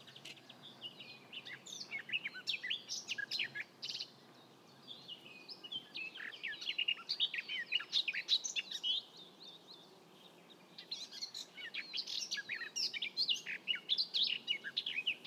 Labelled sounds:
Garden Warbler (Sylvia borin)